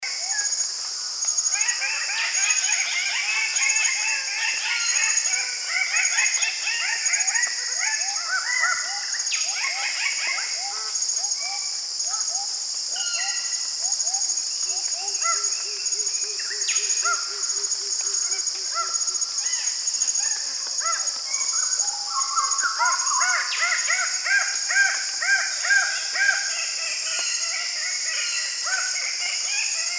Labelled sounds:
Red Bird-of-paradise (Paradisaea rubra)
- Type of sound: song
- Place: Saporkren, Waigeo Selatan, Kabupaten Raja Ampat, Papua Barat, Indonesia
- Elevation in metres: 200
- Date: 2016-09-29 07:30
- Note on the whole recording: A group of about 7 males and 3 females